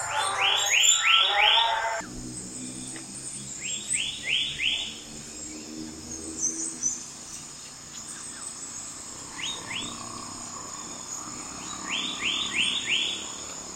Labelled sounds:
Pale-blue Monarch (Hypothymis puella)
- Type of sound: call, song
- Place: Tapakolintang, Sulawesi (near Kotamobagu/Dumoge Bone), Indonesia
- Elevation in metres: 200
- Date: 2014-09-15 09:00